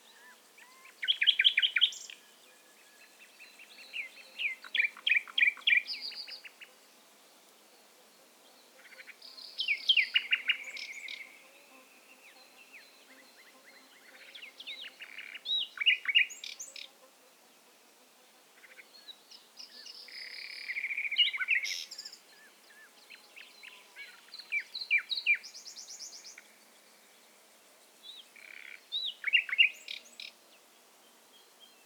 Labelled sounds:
Common Nightingale (Luscinia megarhynchos)
- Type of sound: song